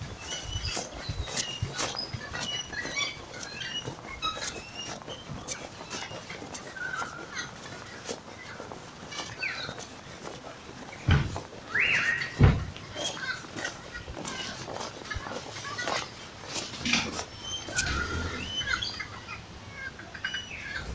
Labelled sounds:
Noisy Friarbird (Philemon corniculatus)
- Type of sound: song